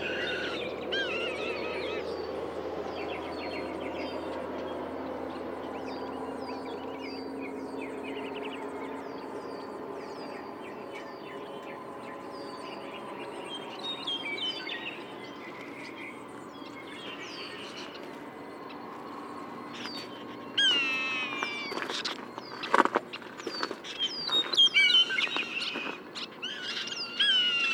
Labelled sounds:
Swainson's Hawk (Buteo swainsoni)
- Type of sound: call